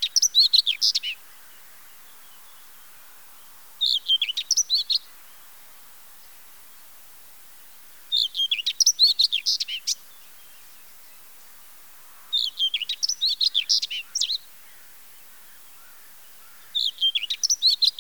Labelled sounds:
Common Whitethroat (Curruca communis)
- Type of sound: song